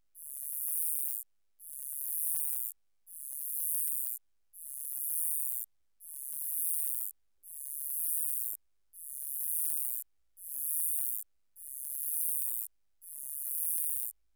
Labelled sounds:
Rough Saddle Bush-cricket (Uromenus rugosicollis)
- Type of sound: calling song